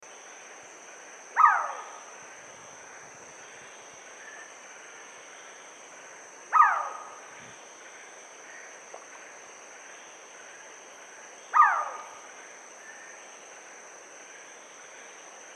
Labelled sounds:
Malayan Banded Pitta (Hydrornis irena)
- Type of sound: call
- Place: Taman Negara: Merapoh entrance road, Pahang, Malaysia
- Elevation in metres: 180
- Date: 2016-08-26 12:53